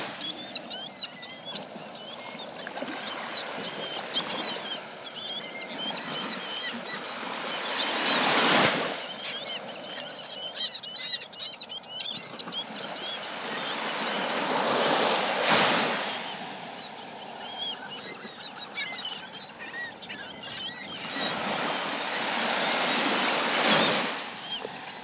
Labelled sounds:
Laughing Gull (Leucophaeus atricilla)
- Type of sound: call
- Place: Anna Maria, Manatee County, Florida, United States
- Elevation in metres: 0
- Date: 2017-02-06 12:00